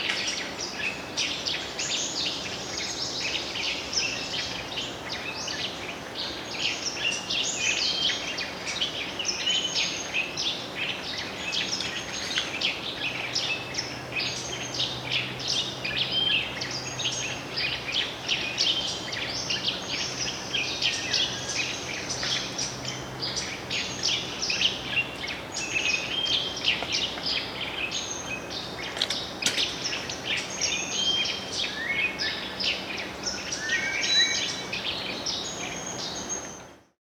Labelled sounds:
Yellow-throated Sparrow (Gymnoris xanthocollis)
- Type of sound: song